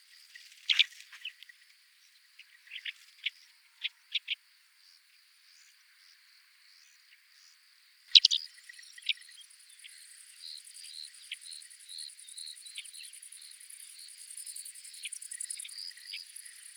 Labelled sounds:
Greater Short-toed Lark (Calandrella brachydactyla)
- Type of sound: call
- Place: Orbetello, Provincia di Grosseto, Toscana, Italy
- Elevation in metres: 0
- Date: 2014-06-04 20:00
- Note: Three birds are flushed by me and call